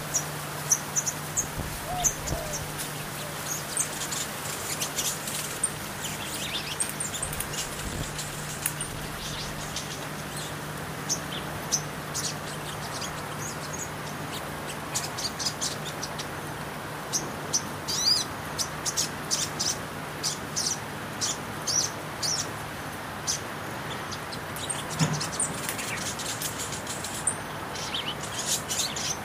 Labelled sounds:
Olive-backed Sunbird (Cinnyris jugularis)
- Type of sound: song
- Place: Tuas South, Singapore
- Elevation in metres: -20
- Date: 2018-11-11 09:30